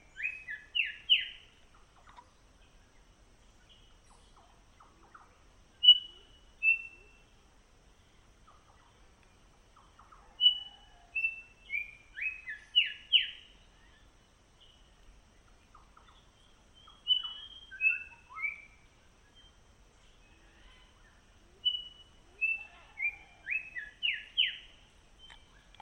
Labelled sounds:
Grey Whistler (Pachycephala simplex)
- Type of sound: song